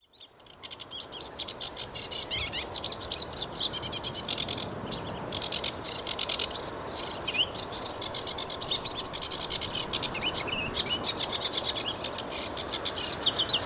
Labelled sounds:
Sedge Warbler (Acrocephalus schoenobaenus)
- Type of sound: song
- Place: Sentina Natural Regional Reserve, San Benedetto del Tronto, AP, Italy
- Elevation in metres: 0
- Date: 2023-04-01 08:30